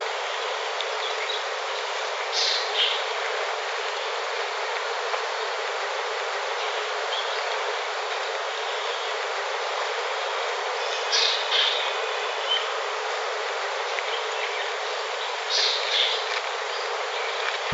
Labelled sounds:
Pin-striped Tit-Babbler (Mixornis gularis)
- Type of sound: call
- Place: Lao Cai, Vietnam
- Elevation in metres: 160
- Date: 2009-04-09 07:00